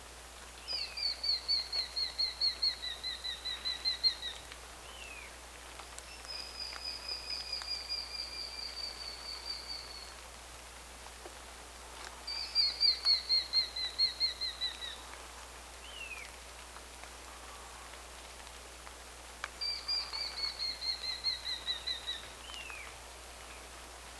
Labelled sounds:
Paramo Tapaculo (Scytalopus opacus)
- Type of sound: call
- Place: Finca el Vergel, Vereda Toche, limite entre Cajamarca y Salento entre Quindio y Tolima, Colombia
- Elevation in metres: 3500
- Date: 2008-05-02 06:20
- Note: Ref OHM025A 0217. Un individuo en borde de bosque. Scytalopus spillmani? 20m del Mic. Bosque altoandino. Vocalización Natural. Camino hacia la Primavera. Grabaciones realizadas en compañía de Diego Duque Montoya